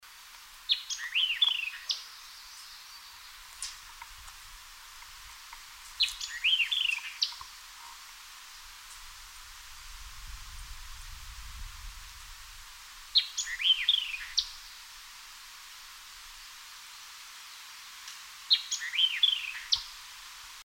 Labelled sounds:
White-eyed Vireo (Vireo griseus)
- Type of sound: song
- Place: Berea, Madison County, Kentucky, United States
- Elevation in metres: 320
- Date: 2015-05-16 08:30